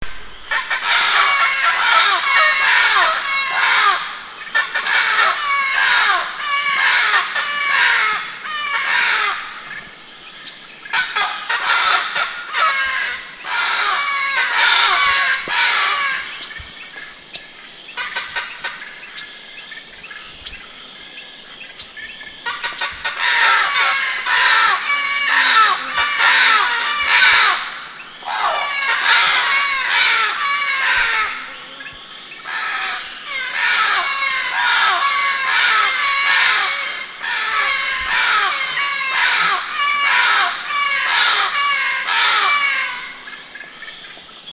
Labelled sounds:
Red-throated Caracara (Ibycter americanus)
- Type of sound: song
- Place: Cujubim, Rondônia, Brazil
- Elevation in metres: 110
- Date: 2014-11-10 06:30
- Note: FCF1177 - Fonoteca Casa da Floresta